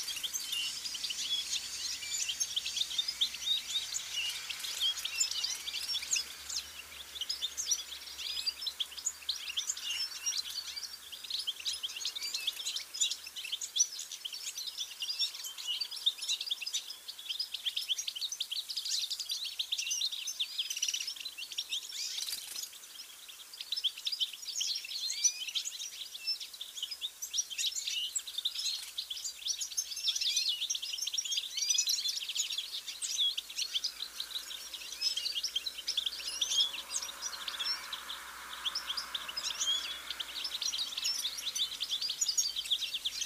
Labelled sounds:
European Goldfinch (Carduelis carduelis)